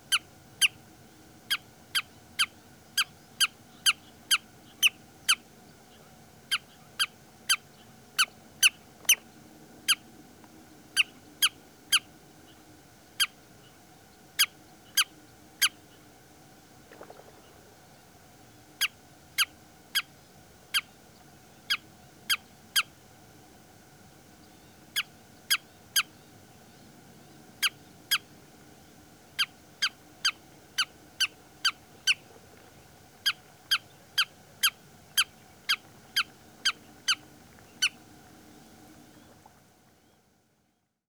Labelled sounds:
Common Greenshank (Tringa nebularia)